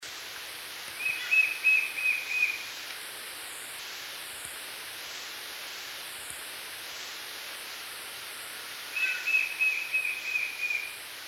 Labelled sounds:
White-shouldered Fire-eye (Pyriglena leucoptera)
- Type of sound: song
- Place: Estação Ecológica de Bananal, Bananal, São Paulo, Brazil
- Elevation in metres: 1350
- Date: 1995-03-18 7:16
- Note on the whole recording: DCB 069-4Ab